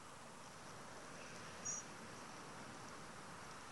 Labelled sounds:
Spotted Flycatcher (Muscicapa striata)
- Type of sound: nocturnal flight call
- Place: Coddstown, Wexford, County Wexford, Ireland
- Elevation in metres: 0
- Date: 2022-05-16 4:20